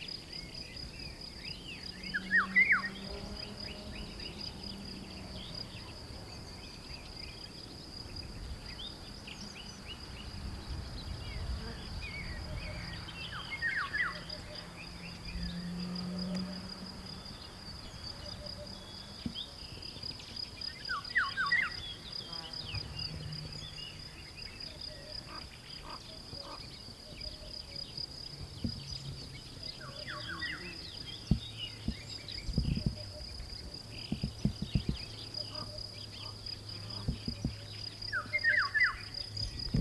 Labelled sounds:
Eurasian Golden Oriole (Oriolus oriolus)
- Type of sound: song